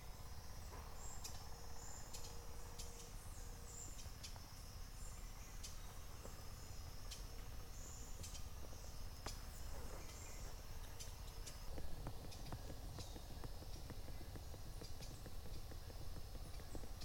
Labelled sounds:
Golden-hooded Tanager (Stilpnia larvata)
- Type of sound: call